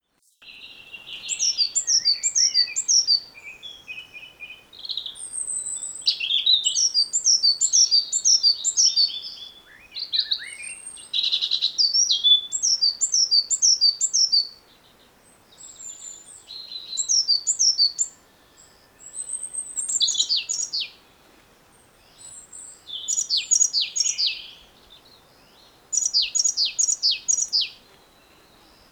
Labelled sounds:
African Blue Tit (Cyanistes teneriffae)
- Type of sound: song
- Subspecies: ultramarinus
- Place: Ain Draham, Jendouba, Tunisia
- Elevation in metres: 650
- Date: 2015-05-13 17:00